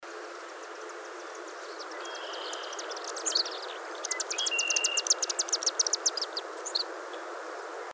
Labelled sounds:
Chimney Swift (Chaetura pelagica)
- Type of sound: call
- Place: Morton Arboretum, DuPage County, Illinois, United States
- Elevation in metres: 220
- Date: 2016-04-23 10:23